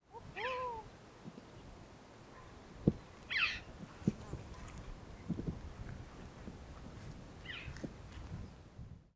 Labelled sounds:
Red-billed Chough (Pyrrhocorax pyrrhocorax)
- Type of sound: flight call
- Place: Cabranosa, Sagres, Vila do Bispo, Faro, Portugal
- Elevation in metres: 60
- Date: 2022-10-04 12:51